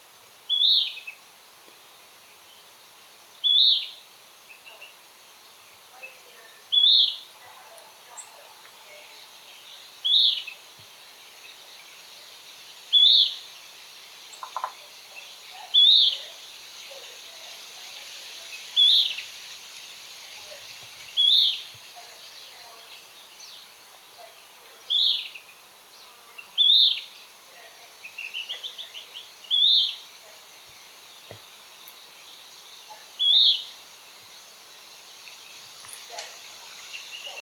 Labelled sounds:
Western Wood Pewee (Contopus sordidulus)
- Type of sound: call